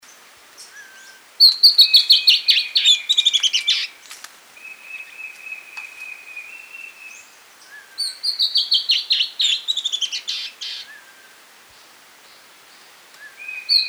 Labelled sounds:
Bertoni's Antbird (Drymophila rubricollis)
- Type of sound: female song, song
- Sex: male
- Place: Itatiaia National Park. Rio Maromba trail, Brazil
- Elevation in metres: 1350
- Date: 1997-07-04 07:36
- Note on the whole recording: Bamboo in montane forest